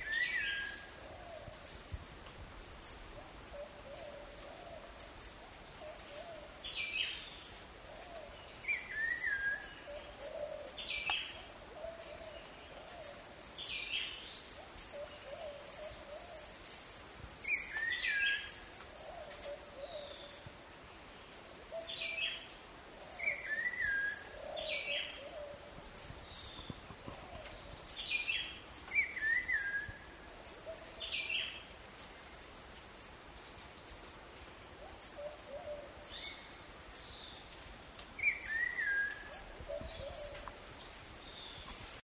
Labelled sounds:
Slate-colored Grosbeak (Saltator grossus)
- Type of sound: song